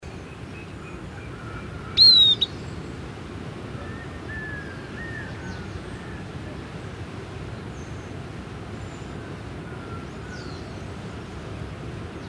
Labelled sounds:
Tumbes Pewee (Contopus punensis)
- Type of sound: call
- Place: Azuay: upper Yunguilla Valley, Ecuador
- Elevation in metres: 1650
- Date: 2005-03-18 11:30